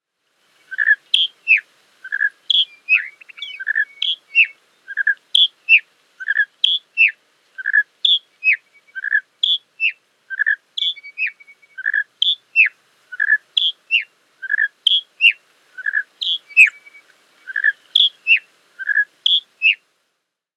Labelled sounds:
Black-throated Whipbird (Psophodes nigrogularis)
- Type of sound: song
- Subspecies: nigrogularis
- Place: Arpenteur Nature Reserve, Cheynes Beach, Western Australia, Australia
- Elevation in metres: 30
- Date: 2017-07-27 07:30